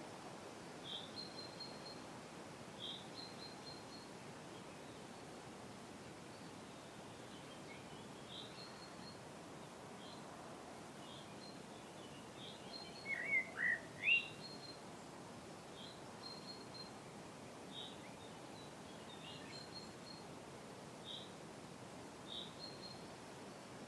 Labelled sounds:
Common Chaffinch (Fringilla coelebs)
- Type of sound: call